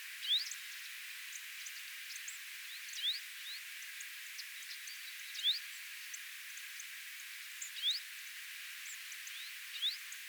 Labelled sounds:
Common Rosefinch (Carpodacus erythrinus)
- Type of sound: call
- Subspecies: grebnitskii
- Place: Baikal Ringing Station, Tankhoy, Irkutsk, Russian Federation
- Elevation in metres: 440
- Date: 2018-05-23 07:12